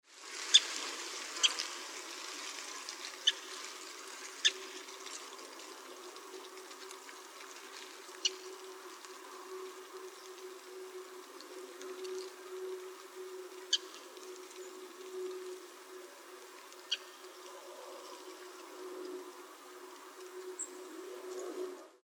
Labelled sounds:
Winter Wren (Troglodytes hiemalis)
- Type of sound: call
- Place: Portneuf-sur-Mer, La Haute-Côte-Nord, Québec, Canada
- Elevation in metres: 0
- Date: 2012-09-01 08:43
- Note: One adult calling from a small bush on a very exposed sandbar. Two Merlin were hunting nearby